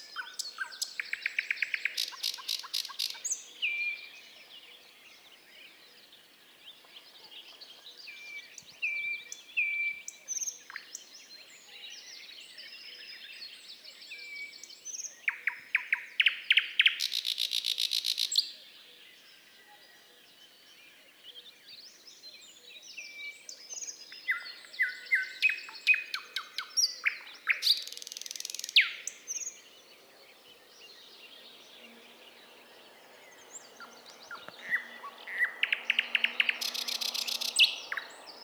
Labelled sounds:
Thrush Nightingale (Luscinia luscinia)
- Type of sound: song